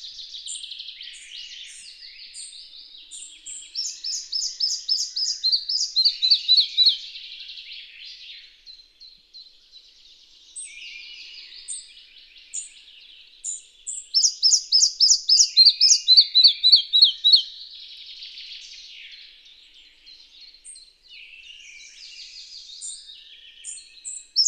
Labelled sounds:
Red-breasted Flycatcher (Ficedula parva)
- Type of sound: song